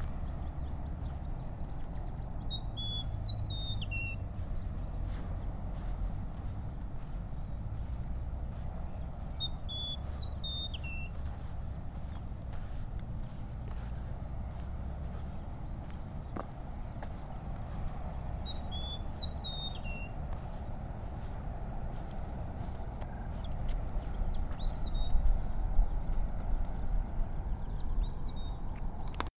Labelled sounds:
Western Bristlebird (Dasyornis longirostris)
- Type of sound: song